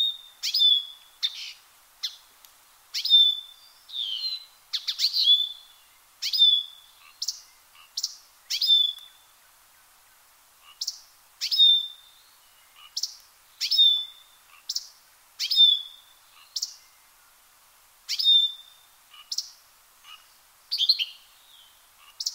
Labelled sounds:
Blyth's Reed Warbler (Acrocephalus dumetorum)